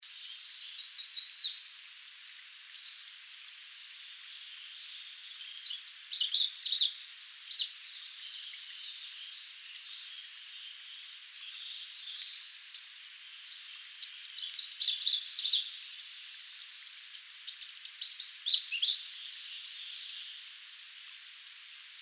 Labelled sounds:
Canada Warbler (Cardellina canadensis)
- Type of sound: song
- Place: Luyben Mainline Access Road, Liard Highway, British Columbia, Canada
- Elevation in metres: 600
- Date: 2014-06-16 12:51